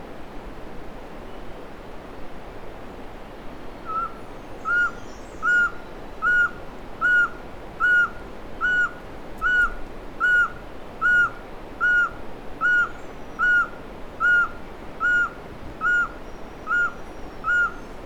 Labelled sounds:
Yungas Pygmy Owl (Glaucidium bolivianum)
- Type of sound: song